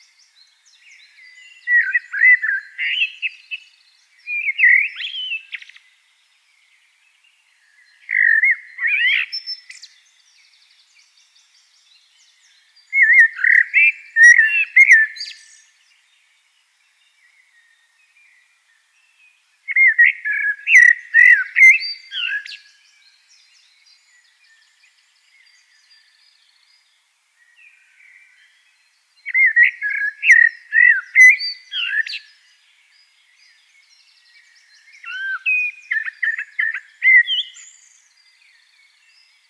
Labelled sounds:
Common Blackbird (Turdus merula)